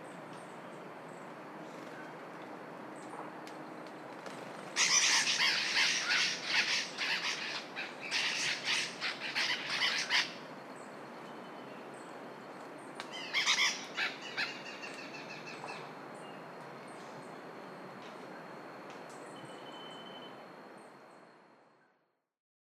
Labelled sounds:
Grey-hooded Flycatcher (Mionectes rufiventris)
- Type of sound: song